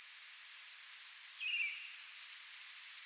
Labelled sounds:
Water Rail (Rallus aquaticus)
- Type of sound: aberrant, nocturnal flight call
- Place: Bremerhaven, Bremen, Germany
- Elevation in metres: 10
- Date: 2020-11-04 20:00